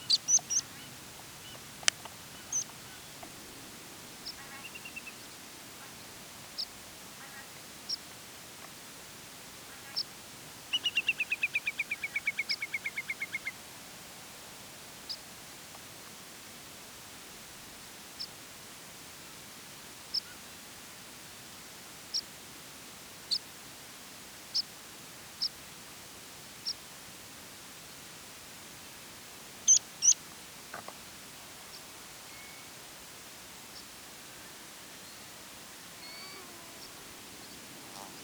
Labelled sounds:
Meadow Pipit (Anthus pratensis)
- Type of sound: call, flight call
- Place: Eastern Region, Iceland
- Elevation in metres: 440
- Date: 2018-08-02 09:00